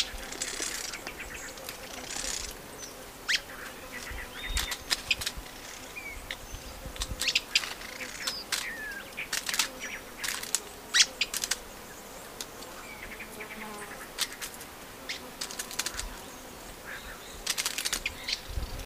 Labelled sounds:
Necklaced Spinetail (Synallaxis stictothorax)